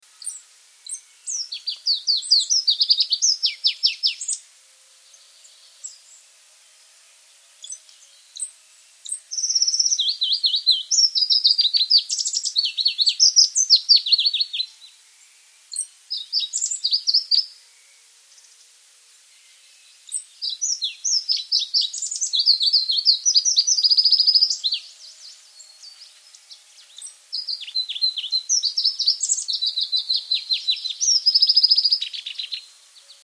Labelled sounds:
Pallas's Leaf Warbler (Phylloscopus proregulus)
- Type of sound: song
- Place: Mian shan, Shanxi province, China
- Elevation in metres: 1600
- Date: 2006-05-05 06:00